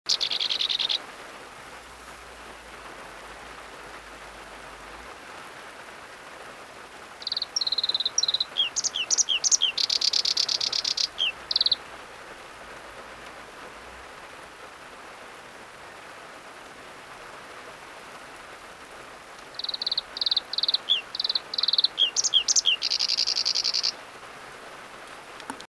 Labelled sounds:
Black-browed Reed Warbler (Acrocephalus bistrigiceps)
- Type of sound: song
- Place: Nemuro-shi, Hokkaidō, Japan
- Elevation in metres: 20
- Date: 2013-06-01 09:00